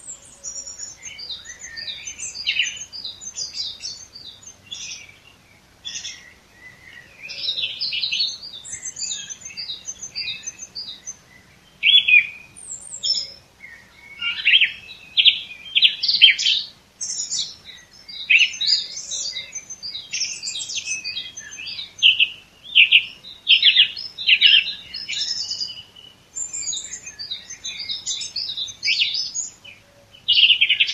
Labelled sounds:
Song Thrush (Turdus philomelos)